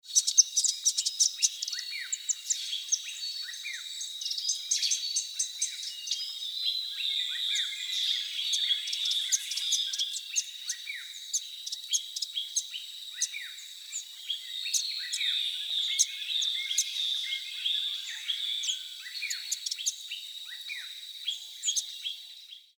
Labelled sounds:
Brown Firefinch (Lagonosticta nitidula)
- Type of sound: call
- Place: Kasanka National Park, Zambia
- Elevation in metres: 1200
- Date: 2020-04-09
- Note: juvenile and adult interaction